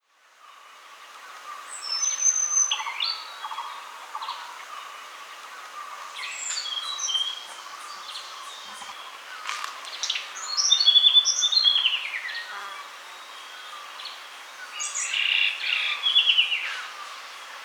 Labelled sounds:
Blue-throated Blue Flycatcher (Cyornis rubeculoides)
- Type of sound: song
- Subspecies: dialilaemus
- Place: Huay Laeng Royal Project, Wiang Kaen District, Chiang Rai, Thailand
- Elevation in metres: 1050
- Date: 2023-02-11 16:46
- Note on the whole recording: Mimicry includes a raptor at 0:52 and Common Iora at 1:24 & 1:37